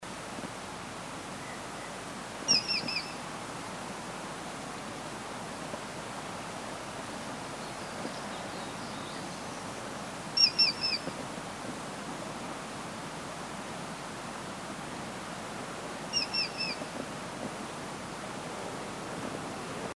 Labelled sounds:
Paramillo Tapaculo (Scytalopus canus)
- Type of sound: call
- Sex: female
- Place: Antioquia: Páramo de Frontino camp 1, Colombia
- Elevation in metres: 3400
- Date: 2004-08-12 6:25
- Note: Female-plumaged. Tape ref. B 530-536